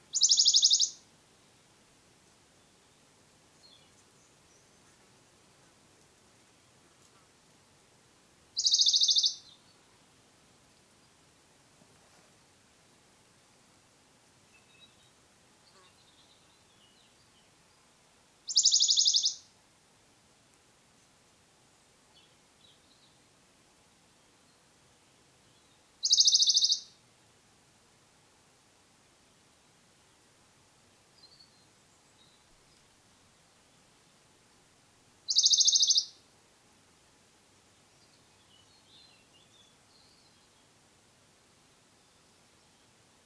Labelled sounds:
Western Bonelli's Warbler (Phylloscopus bonelli)
- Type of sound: song